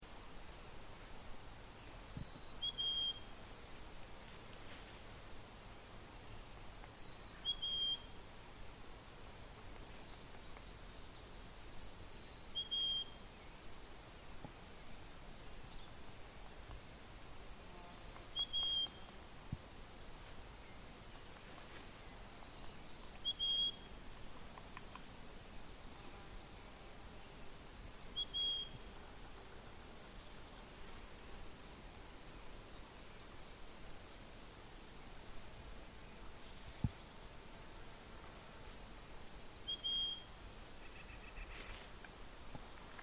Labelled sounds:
Mountain Chickadee (Poecile gambeli)
- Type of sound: song
- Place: Cibola National Forest (near Cedar Crest), Bernalillo County, New Mexico, United States
- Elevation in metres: 2200
- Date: 2017-04-18 08:46
- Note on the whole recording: Moving through tall Ponderosas on steep hillside. Morning clear and crisp with no wind. Only one bird singing in this recording but there were at least 10 Mountain Chickadees seen and heard in the area that morning. Recorded on iPhone with Sennheiser MKE600 mic. Recording was trimmed and volume increased, but not otherwise edited